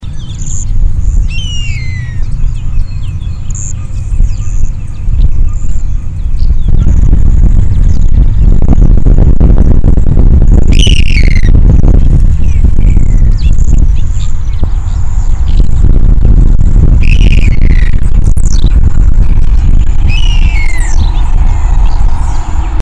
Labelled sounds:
Savanna Hawk (Buteogallus meridionalis)
- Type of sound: call
- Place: Parque Nacional Natural Macuira, Colombia
- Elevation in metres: 500
- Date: 2005-07-10 08:00